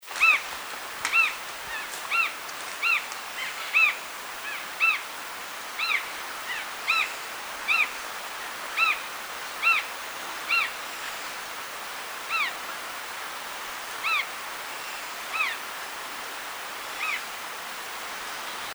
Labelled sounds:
Plain Antvireo (Dysithamnus mentalis)